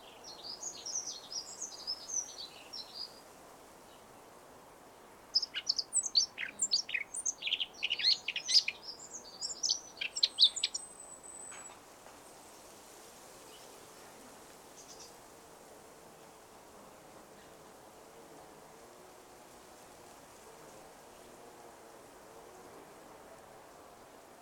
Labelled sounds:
Eurasian Blackcap (Sylvia atricapilla)
- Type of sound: song